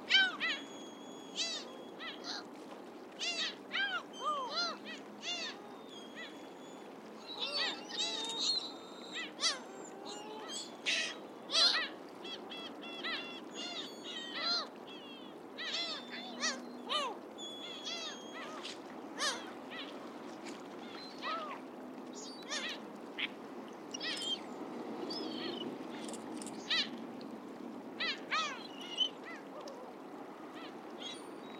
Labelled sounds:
Black-tailed Gull (Larus crassirostris)
- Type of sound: call